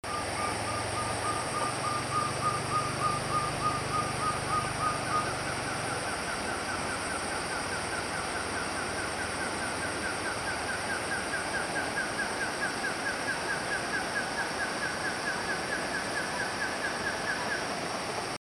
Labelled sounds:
Chestnut-bellied Partridge (Arborophila javanica)
- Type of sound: song
- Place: Promasan, Kendal, Jawa Tengah, Indonesia
- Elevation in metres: 1500
- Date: 2013-04-07 18:00